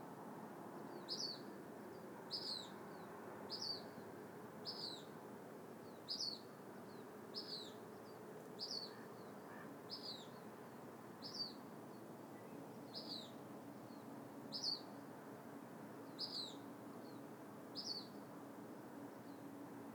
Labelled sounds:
Black Phoebe (Sayornis nigricans)
- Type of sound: call